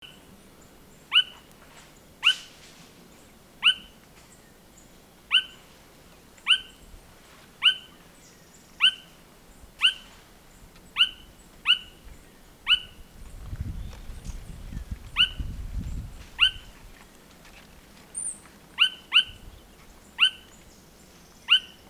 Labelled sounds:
Blackish Tapaculo (Scytalopus latrans)
- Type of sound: call
- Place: Monter Redondo, Cundinamarca, Colombia
- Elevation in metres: 2300
- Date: 2010-01-18 10:00
- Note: subspecies is probably latrans